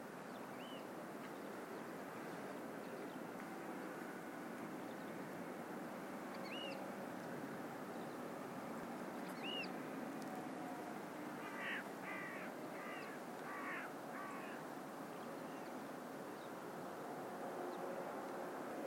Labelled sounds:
Eurasian Oystercatcher (Haematopus ostralegus)
- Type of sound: flight call
- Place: Kortrijk, West-Vlaanderen, Vlaanderen, Belgium
- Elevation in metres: 50
- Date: 2019-10-14 11:00
- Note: unsure about this one